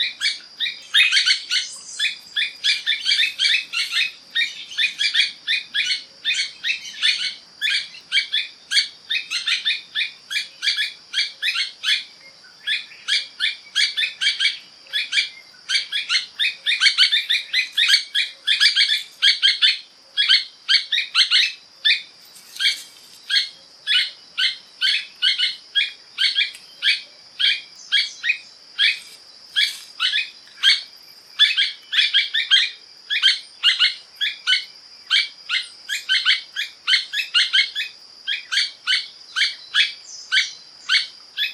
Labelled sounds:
Rusty-backed Spinetail (Cranioleuca vulpina)